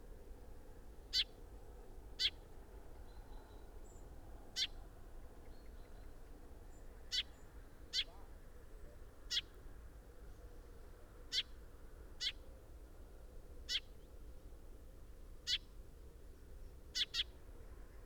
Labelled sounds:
Eurasian Tree Sparrow (Passer montanus)
- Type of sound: call